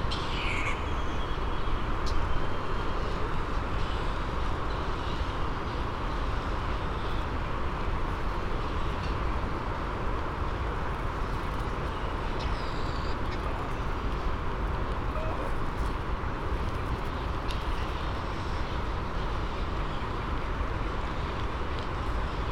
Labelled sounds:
Bonin Petrel (Pterodroma hypoleuca)